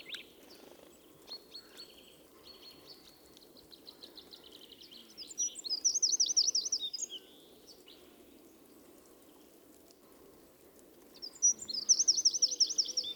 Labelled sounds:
Dunnock (Prunella modularis)
- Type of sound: song